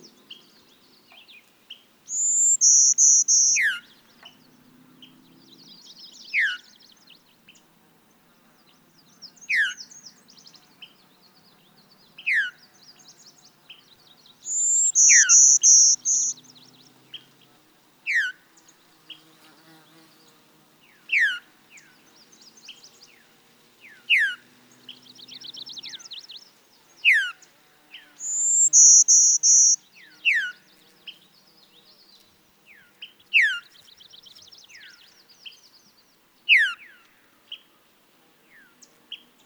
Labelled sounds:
Golden-winged Warbler (Vermivora chrysoptera)
- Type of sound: song